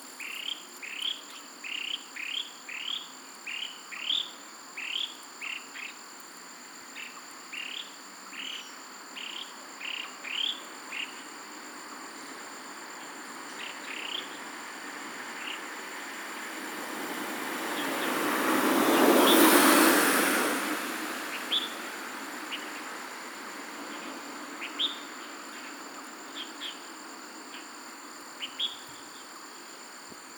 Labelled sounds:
Collared Finchbill (Spizixos semitorques)
- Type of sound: call, song
- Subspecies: cinereicapillus
- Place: Taiwan, Nantou County, Taiwan Province
- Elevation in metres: 650
- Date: 2020-10-07 16:17